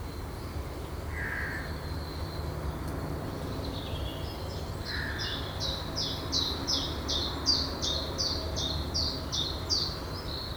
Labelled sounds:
Lady Amherst's Pheasant (Chrysolophus amherstiae)
- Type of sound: call